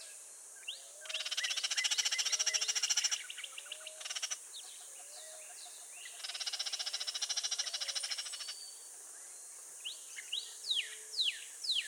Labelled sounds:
Streak-backed Oriole (Icterus pustulatus)
- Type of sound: call